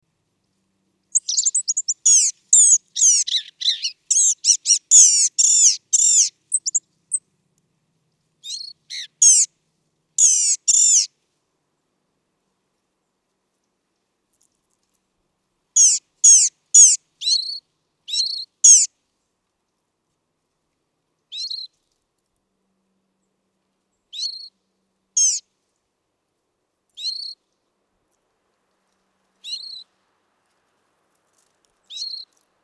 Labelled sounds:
Blue-grey Gnatcatcher (Polioptila caerulea)
- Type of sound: song
- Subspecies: caesiogaster
- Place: Lucayan Estates, West Grand Bahama, Bahamas
- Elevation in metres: 10
- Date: 2016-05-16 17:40
- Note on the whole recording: song from a male bird moving at mid-height in tall, open pine forest